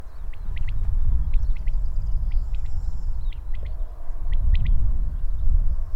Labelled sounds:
Common Quail (Coturnix coturnix)
- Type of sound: song
- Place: Ara della Regina, Italy
- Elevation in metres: 170
- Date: 2023-04-24 08:30